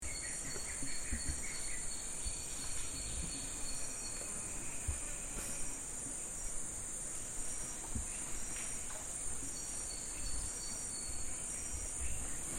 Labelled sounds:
Gabon Batis (Batis minima)
- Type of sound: song
- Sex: male
- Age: adult
- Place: Lobeke National park, Gran Savanna camp, Cameroon
- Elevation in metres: 400
- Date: 2019-03-14 17:00
- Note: Male heard on forest interior of seasonal evergreen forest with relatively open canopy but dense understory. Not sure about the location, but perhaps from understory. Recording distance was 15 meters or more. The species has been reported from the very close Dzangha-Ndoki National Park. I want to acknowledge to Jacques Girard for his help in the identification of this species